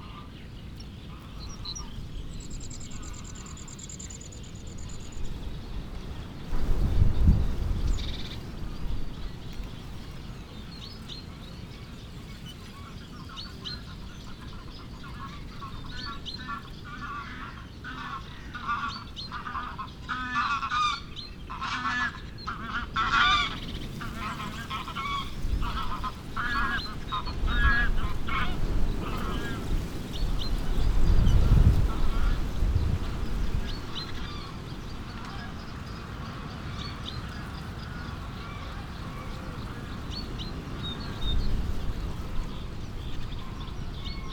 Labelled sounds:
Greylag Goose (Anser anser)